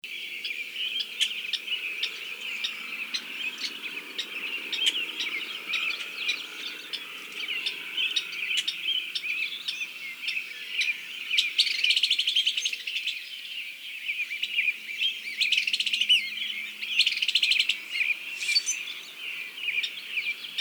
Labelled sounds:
Western Kingbird (Tyrannus verticalis)
- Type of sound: call
- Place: Crow Valley Campground, Weld Co., Colorado, United States
- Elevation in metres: 1500
- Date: 2017-06-01 05:54